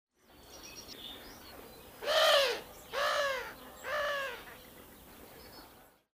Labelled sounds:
Eurasian Collared Dove (Streptopelia decaocto)
- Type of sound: flight call
- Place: Jacumba Hot Springs, San Diego County, California, United States
- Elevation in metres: 850
- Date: 2015-04-19 11:03
- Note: short flight near bird feeders